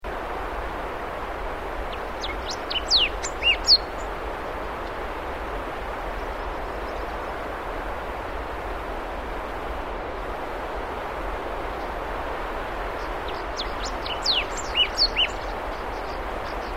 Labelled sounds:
Golden-billed Saltator (Saltator aurantiirostris)
- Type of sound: song
- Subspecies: albociliaris
- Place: Obrajes, 40 minutes downstream from Pelechuco, La Paz, Bolivia
- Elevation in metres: 3300
- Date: 1994-01-13 9:00